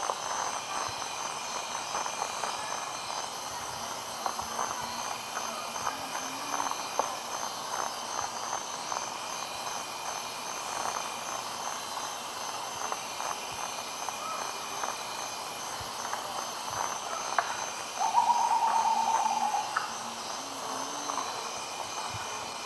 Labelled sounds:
Rufous Potoo (Nyctibius bracteatus)
- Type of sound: song